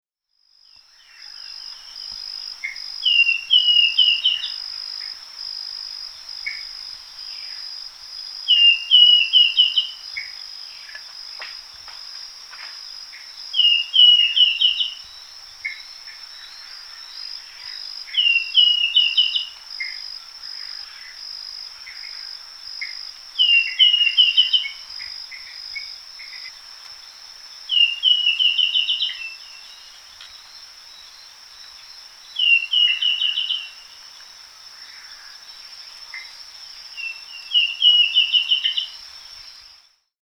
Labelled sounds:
Recurve-billed Bushbird (Clytoctantes alixii)
- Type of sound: song
- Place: RNA Reinita Cielo Azul, San Vicente de Chucurí, Santander, Colombia, 1900m, N
- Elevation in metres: 1900
- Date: 2011-01-30 16:00